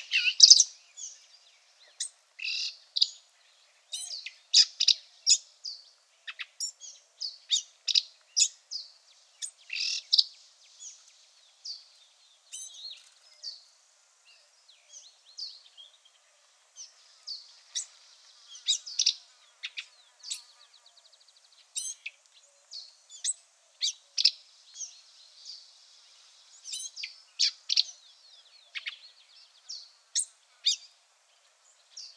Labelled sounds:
Black-capped Vireo (Vireo atricapilla)
- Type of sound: song